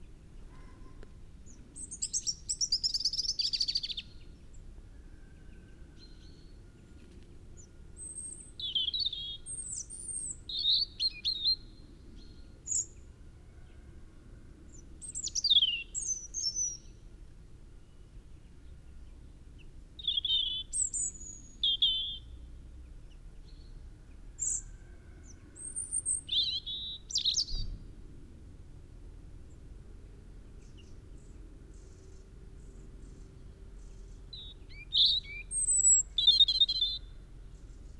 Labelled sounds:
European Robin (Erithacus rubecula)
- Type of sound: song
- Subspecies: melophilus
- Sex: male
- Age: adult
- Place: Ryedale District, (near Helperthorpe) North Yorkshire, England, United Kingdom
- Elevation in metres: 80
- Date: 2021-01-23 08:33